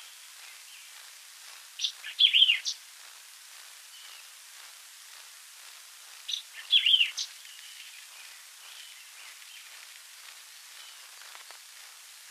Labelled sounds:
White-eyed Vireo (Vireo griseus)
- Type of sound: song